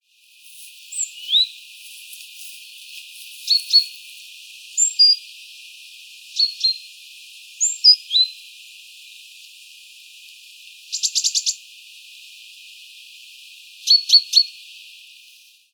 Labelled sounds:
Great Tit (Parus major)
- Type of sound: call
- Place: Kreisforst Welmbüttel, Dithmarschen, Schleswig-Holstein, Germany
- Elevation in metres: 50
- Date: 2013-03-09 11:38
- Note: Near a pond in a mixed forest. Background noise due to strong wind